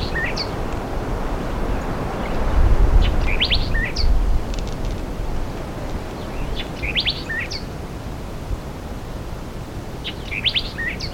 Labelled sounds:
White-eyed Vireo (Vireo griseus)
- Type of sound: song